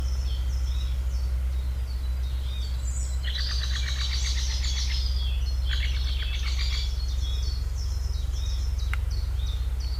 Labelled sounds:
Great Spotted Woodpecker (Dendrocopos major)
- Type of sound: call
- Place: Wouwse Plantage, Roosendaal, Noord-Brabant, Netherlands
- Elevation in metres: 10
- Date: 2020-04-26 11:50